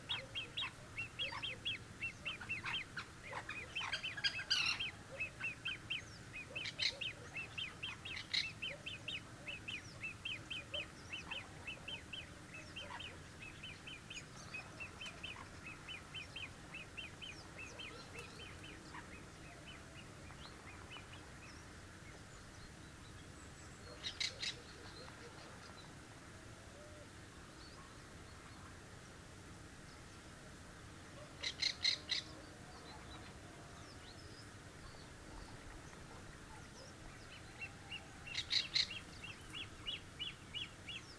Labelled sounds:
Common Tern (Sterna hirundo)